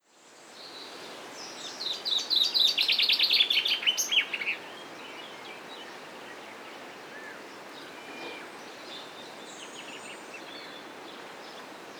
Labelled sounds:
Common Chaffinch (Fringilla coelebs)
- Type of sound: song
- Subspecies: moreletti
- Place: Azores, Portugal
- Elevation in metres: 480
- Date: 2015-07-02 13:00
- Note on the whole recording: Same bird as XC256017. High-pass filtered (500Hz, 6dB)